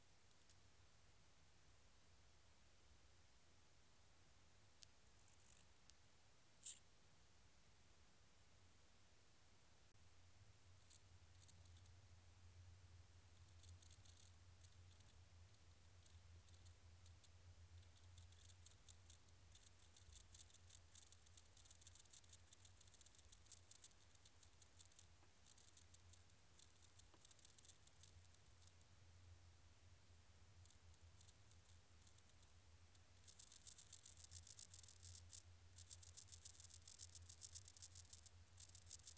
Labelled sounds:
Stripe-winged Grasshopper (Stenobothrus lineatus)
- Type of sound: calling song, rivalry song
- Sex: male
- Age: adult
- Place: N.P. De Hoge Veluwe, De Plijmen, Netherlands
- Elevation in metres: 35
- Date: 1993-07-25
- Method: studio recording
- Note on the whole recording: mic-att, h.pass, 3m, roep, stoor en sprongen, 25°C, setting:3